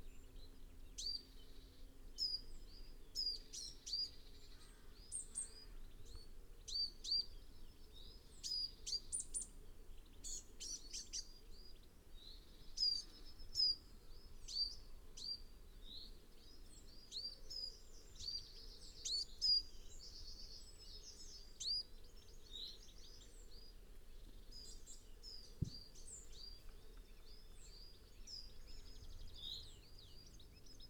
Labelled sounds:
Coal Tit (Periparus ater)
- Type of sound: call